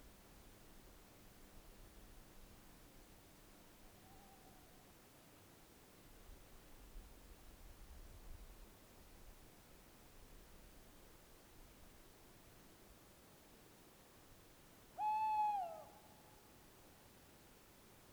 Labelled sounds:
Tawny Owl (Strix aluco)
- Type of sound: call